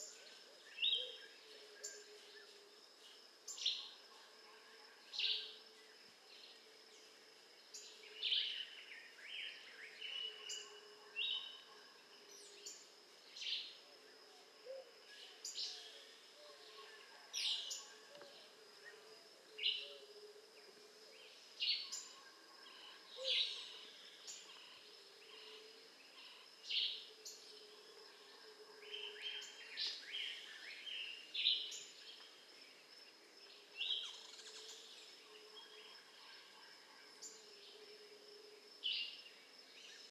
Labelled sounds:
Yellow-green Vireo (Vireo flavoviridis)
- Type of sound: song